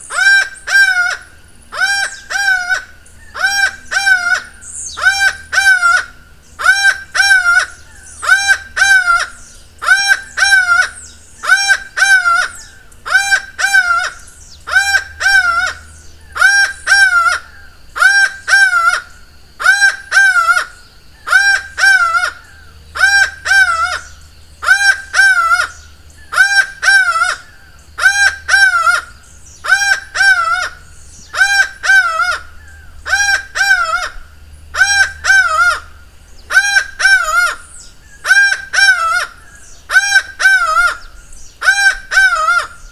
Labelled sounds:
Laughing Falcon (Herpetotheres cachinnans)
- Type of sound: song